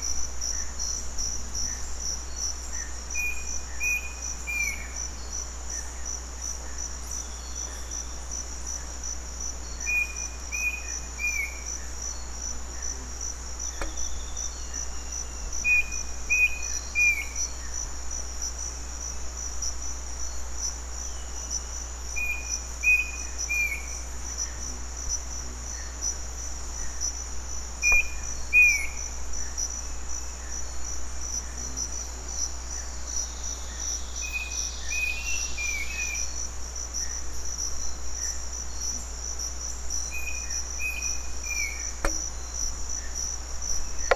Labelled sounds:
Chestnut-backed Antbird (Poliocrania exsul)
- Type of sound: song